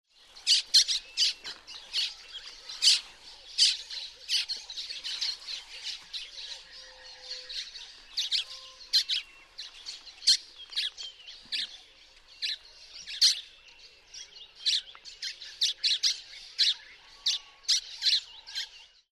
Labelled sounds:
Lesser Masked Weaver (Ploceus intermedius)
- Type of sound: call
- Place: Lake Mburo National Park, Kiruhura, Western Region, Uganda
- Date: 2022-07-02 07:00